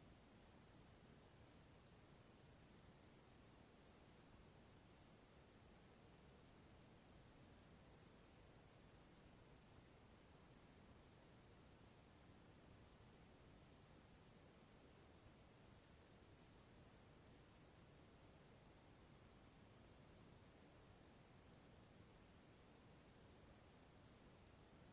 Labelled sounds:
Ural Owl (Strix uralensis)
- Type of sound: song